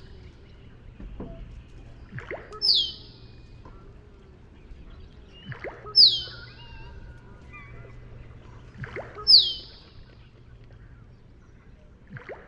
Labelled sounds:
Musk Duck (Biziura lobata)
- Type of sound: song